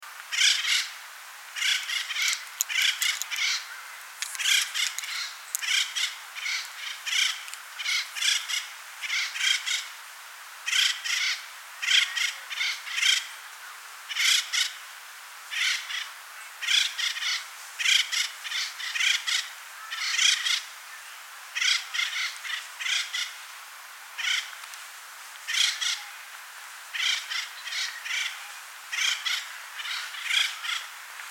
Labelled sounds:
Acorn Woodpecker (Melanerpes formicivorus)
- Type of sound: call
- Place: McClellan Ranch Preserve, Santa Clara, California, United States
- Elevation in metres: 100
- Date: 2012-09-09 15:13
- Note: Agitated calls from a pair of birds. After this recording I tried to get a bit closer and inadvertently flushed a raptor from a nearby tree, so these calls were presumably in response to its presence. Recorded in recorder's internal microphone. ssp assumed by range